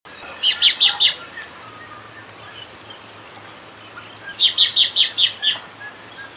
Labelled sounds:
Fuscous Flycatcher (Cnemotriccus fuscatus)
- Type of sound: song
- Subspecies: fuscatior
- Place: Abadiânia, Goiás, Rio capivari, Brazil
- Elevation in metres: 850
- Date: 2019-07-02 7:50